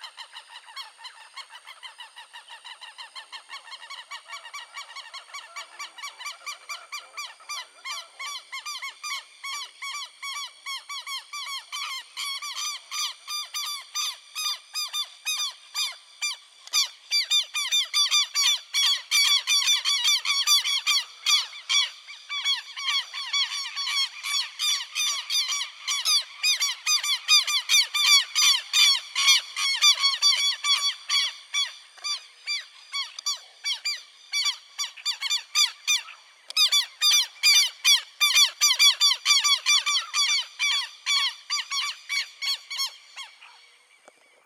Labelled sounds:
Southern Lapwing (Vanellus chilensis)
- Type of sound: alarm call